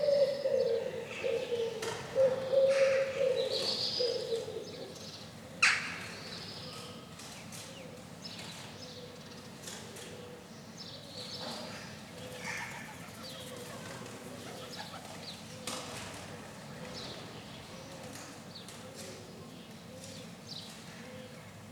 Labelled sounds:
Common Wood Pigeon (Columba palumbus)
- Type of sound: song